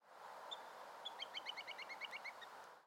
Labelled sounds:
Little Grebe (Tachybaptus ruficollis)
- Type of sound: nocturnal flight call
- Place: Arrondissement Halle-Vilvoorde (near Linkebeek), Vlaams-Brabant, Vlaams Gewest, Belgium
- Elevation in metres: 40
- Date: 2022-05-04 22:37